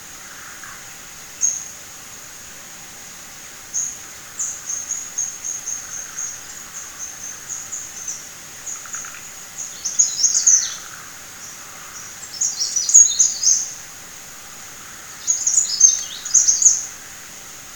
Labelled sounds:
Island Leaf Warbler (Phylloscopus poliocephalus)
- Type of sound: call, song
- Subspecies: bougainvillei
- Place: Mt. Balbi, Autonomous Region of Bougainville, Papua New Guinea
- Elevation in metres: 2433
- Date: 2022-11-06 08:09